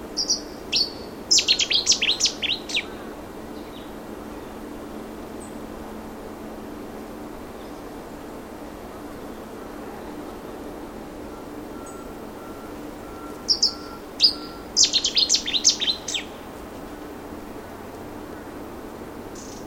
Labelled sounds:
Cetti's Warbler (Cettia cetti)
- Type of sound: song